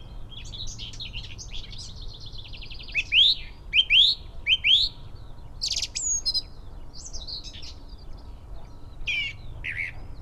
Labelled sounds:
Song Thrush (Turdus philomelos)
- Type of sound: song